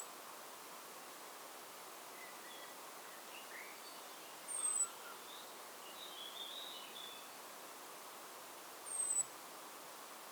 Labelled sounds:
European Robin (Erithacus rubecula)
- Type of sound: call